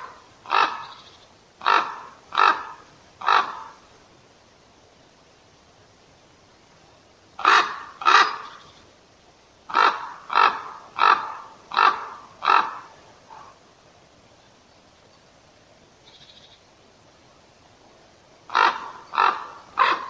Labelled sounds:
Northern Raven (Corvus corax)
- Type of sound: call